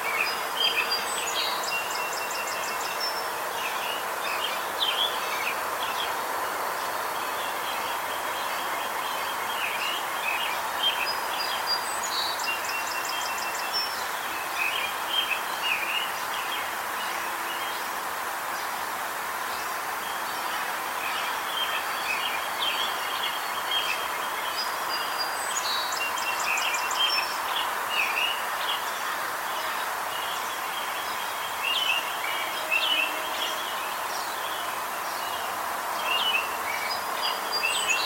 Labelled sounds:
Song Sparrow (Melospiza melodia)
- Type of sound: song